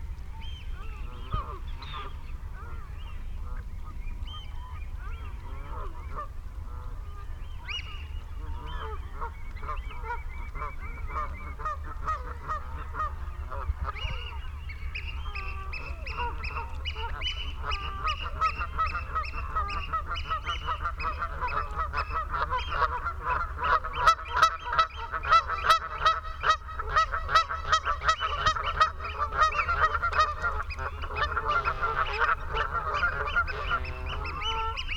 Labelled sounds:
Pied Avocet (Recurvirostra avosetta)
- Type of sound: call